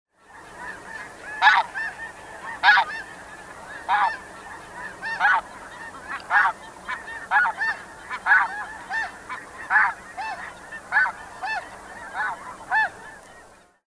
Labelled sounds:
Snow Goose (Anser caerulescens)
- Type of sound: flight call
- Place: Vendel Road, Salton Sea NWR, Brawley, Imperial County, California, United States
- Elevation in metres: -70
- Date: 2017-12-30 14:51
- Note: one flight nearby